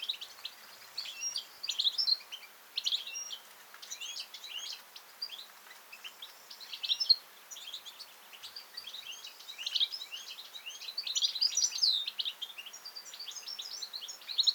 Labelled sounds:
European Goldfinch (Carduelis carduelis)